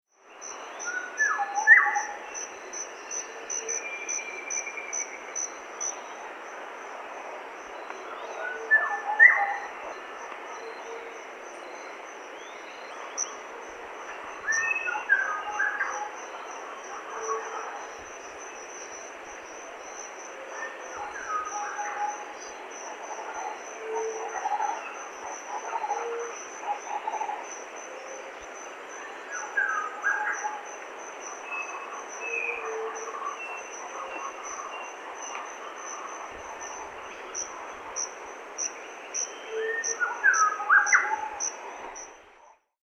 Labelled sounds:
Black-bellied Wren (Pheugopedius fasciatoventris)
- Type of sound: song
- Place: RNA El Paujil, Santander, Colombia
- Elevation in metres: 310
- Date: 2011-02-03 07:00